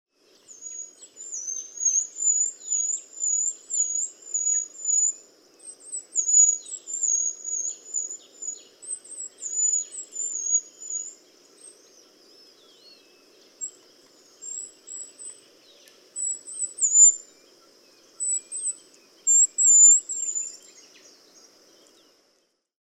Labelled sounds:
African Spotted Creeper (Salpornis salvadori)